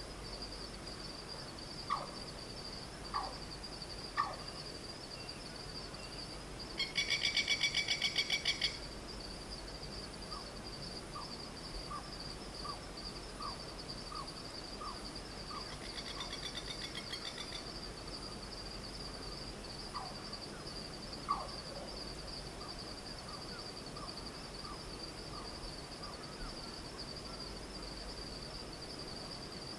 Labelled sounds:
Blue-winged Kookaburra (Dacelo leachii)